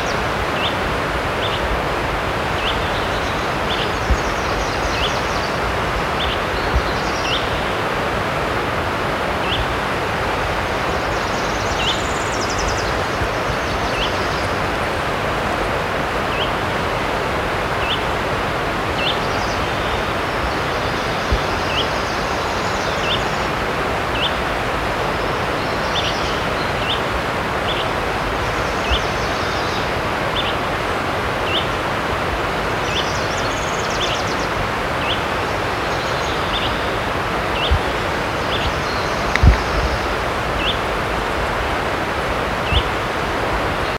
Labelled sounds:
Olive-chested Flycatcher (Myiophobus cryptoxanthus)
- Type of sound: dawn song